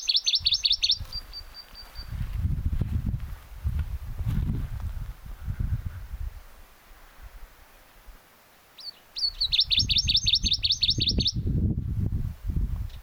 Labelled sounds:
Barratt's Warbler (Bradypterus barratti)
- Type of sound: call